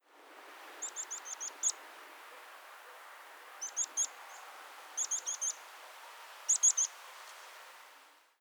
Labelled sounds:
Meadow Pipit (Anthus pratensis)
- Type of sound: flight call
- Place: Tychy, Tychy, Śląskie, Poland
- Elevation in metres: 240
- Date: 2020-10-20 15:47
- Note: Wet fields, ME 66, ZOOM H5. High pass filter 2000 Hz 12 dB (windy)